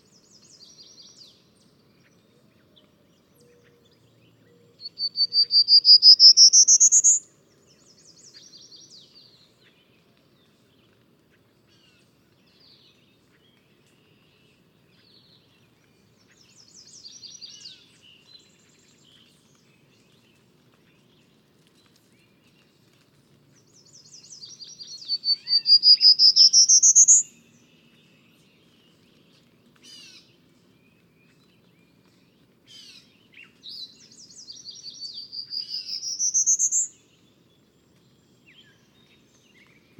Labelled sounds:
Prairie Warbler (Setophaga discolor)
- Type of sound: song